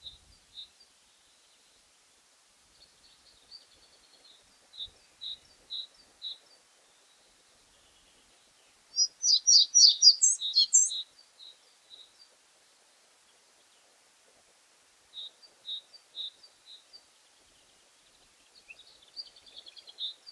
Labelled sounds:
Semicollared Flycatcher (Ficedula semitorquata)